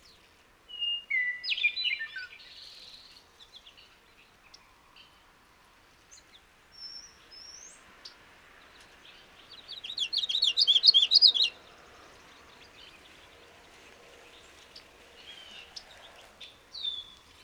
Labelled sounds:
Painted Whitestart (Myioborus pictus)
- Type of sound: song